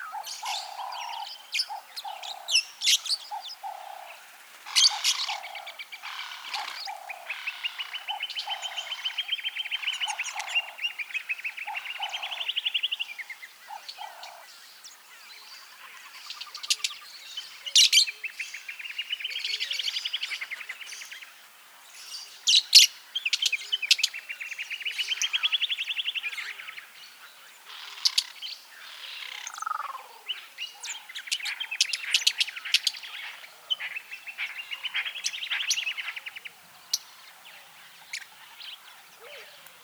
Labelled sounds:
Fischer's Lovebird (Agapornis fischeri)
- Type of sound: call